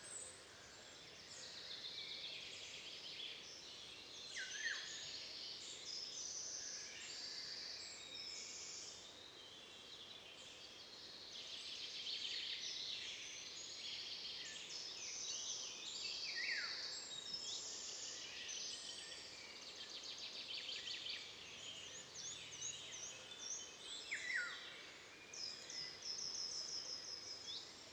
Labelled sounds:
Eurasian Golden Oriole (Oriolus oriolus)
- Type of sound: song